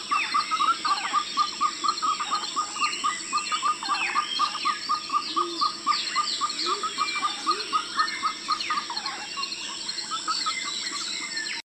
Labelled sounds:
Pale-vented Bush-hen (Amaurornis moluccana)
- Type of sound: call